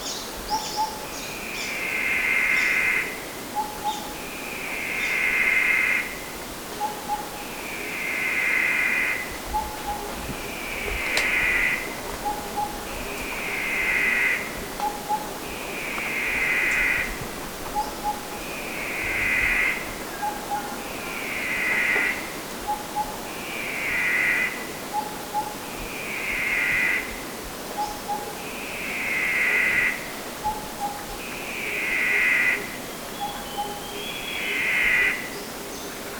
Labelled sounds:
Black-fronted Bushshrike (Chlorophoneus nigrifrons)
- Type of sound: song
- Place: Nyamigado camp (and day trips from here), Mafwemiro forest, Mpwapwa, Dodoma Region, Tanzania
- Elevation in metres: 2016
- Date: 2019-06-15 09:46